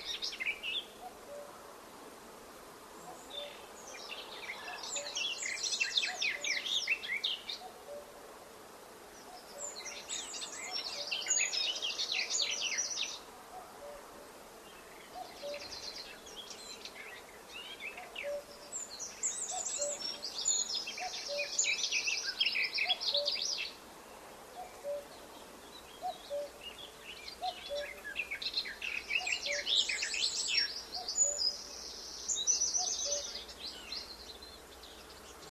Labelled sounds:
Garden Warbler (Sylvia borin)
- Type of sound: song